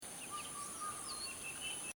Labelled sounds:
Indian Cuckoo (Cuculus micropterus)
- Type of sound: call
- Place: India Kallianpur, Udupi, Karnataka, India
- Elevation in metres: 30
- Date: 2013-05-28 08:00